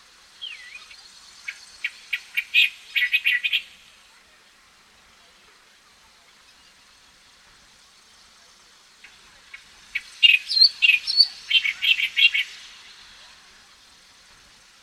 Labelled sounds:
Clamorous Reed Warbler (Acrocephalus stentoreus)